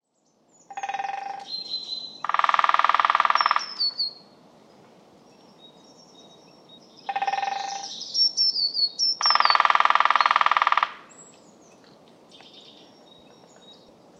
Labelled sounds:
Lesser Spotted Woodpecker (Dryobates minor)
- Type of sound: drumming
- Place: Umeå stad, Västerbottens län, Sweden
- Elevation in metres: 10
- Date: 2024-03-17 07:00
- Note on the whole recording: SNR 51dB (ISO/ITU). GSW drumming followed by LSW. Undisclosed locality